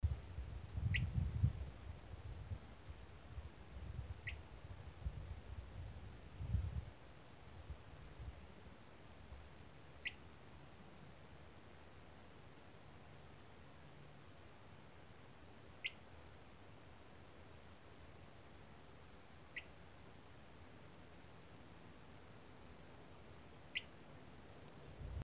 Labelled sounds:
White-tailed Shrike-Tyrant (Agriornis albicauda)
- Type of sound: call, song
- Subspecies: pollens
- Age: adult
- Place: Andes (near Llacao), Cuenca, Azuay, Ecuador
- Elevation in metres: 2500
- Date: 2019-10-20 09:00